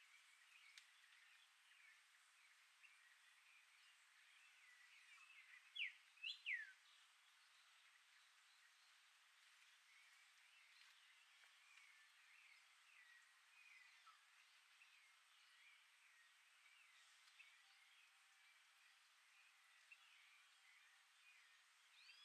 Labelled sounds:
Olivaceous Saltator (Saltator olivascens)
- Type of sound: song